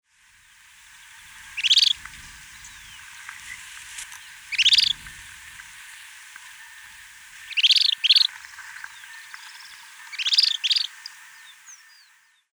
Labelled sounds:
Streak-backed Canastero (Asthenes wyatti)
- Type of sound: call
- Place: Pichincha: 2 km E of Calacalí, Ecuador
- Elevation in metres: 2900